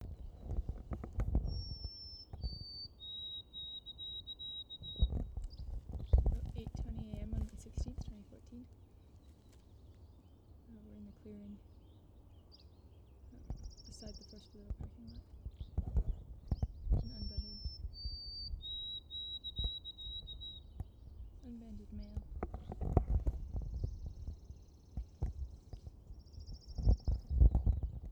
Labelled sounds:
White-throated Sparrow (Zonotrichia albicollis)
- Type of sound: song
- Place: Prince George, Canada
- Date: 2016-05-16 08:20